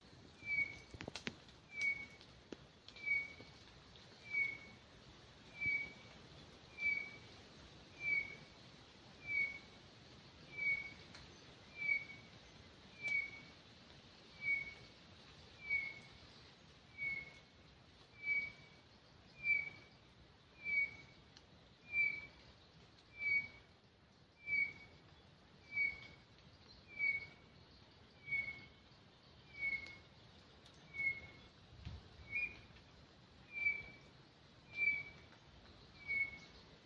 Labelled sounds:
Dark Batis (Batis crypta)
- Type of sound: song
- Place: Uluguru Mts, nr Bunduki, Morogoro Region, Tanzania
- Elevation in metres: 1400
- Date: 2023-04-14 16:35